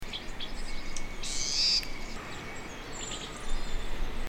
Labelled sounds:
Bewick's Wren (Thryomanes bewickii)
- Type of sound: call
- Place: Sewage Lagoons, Duncan, Vancouver Island, BC, Canada
- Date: 2013-02-21 12:09